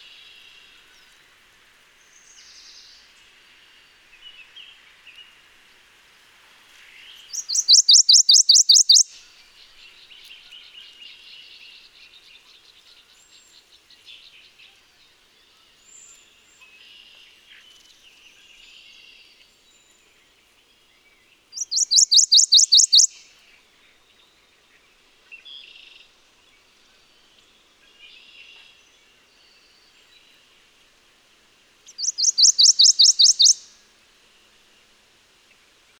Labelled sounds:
Prothonotary Warbler (Protonotaria citrea)